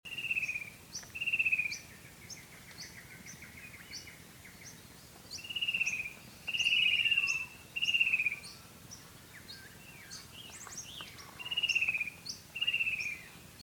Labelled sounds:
Fan-tailed Cuckoo (Cacomantis flabelliformis)
- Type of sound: call
- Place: Bellawongarah, NSW, Australia
- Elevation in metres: 420
- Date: 2011-12-19 10:30
- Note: Two males trilling